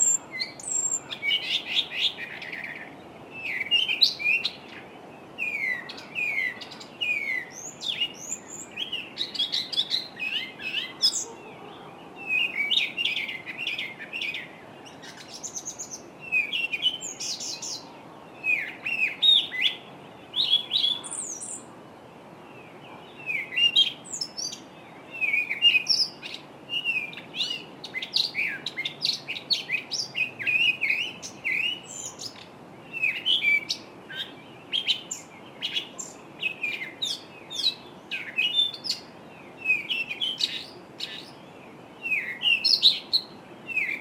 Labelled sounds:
Cape Robin-Chat (Cossypha caffra)
- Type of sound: mimcry, song
- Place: Grahamstown, Western District, Eastern Cape, South Africa
- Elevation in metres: 600
- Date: 2019-09-02 06:30
- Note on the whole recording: Bird heard singing in the dawn chorus from thick shrubs in a suburban garden in early spring. This bird mimics many species like; Cape Batis, Diederik Cuckoo, Red-winged Starling, Quailfinch, Olive Thrush, Lesser Striped Swallow, etc